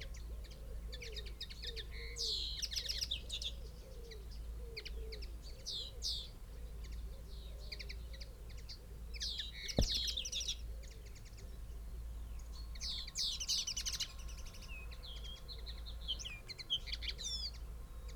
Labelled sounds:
Common Linnet (Linaria cannabina)
- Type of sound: song